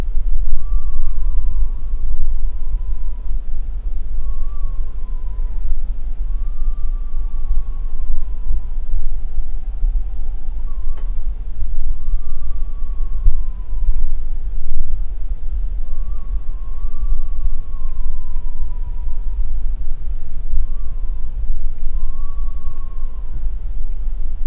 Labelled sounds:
Eastern Screech Owl (Megascops asio)
- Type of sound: call
- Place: Cider Knoll Conservation Land, Marlborough, Middlesex County, Massachusetts, United States
- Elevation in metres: 110
- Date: 2018-12-30 04:15